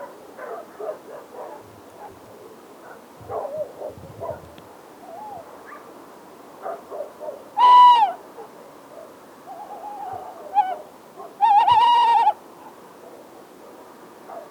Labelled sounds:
Tawny Owl (Strix aluco)